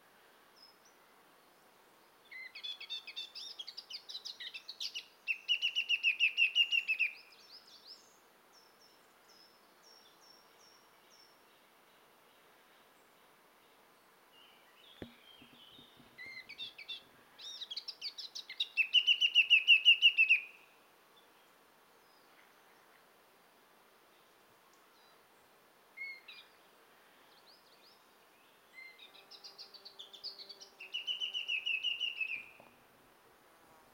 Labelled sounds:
Eurasian Blackcap (Sylvia atricapilla)